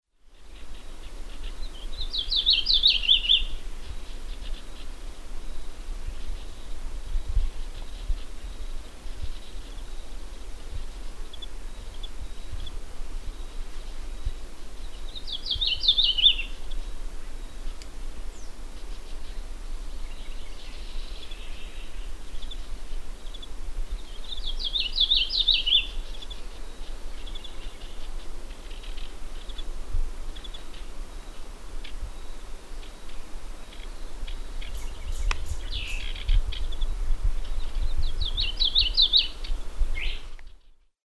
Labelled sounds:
Painted Whitestart (Myioborus pictus)
- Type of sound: song
- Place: Pioneer Pass vicinity, Pinal Mtns, Gila County, Arizona, United States
- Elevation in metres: 1700
- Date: 2020-06-14 06:57
- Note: Habitat: pine-oak woodland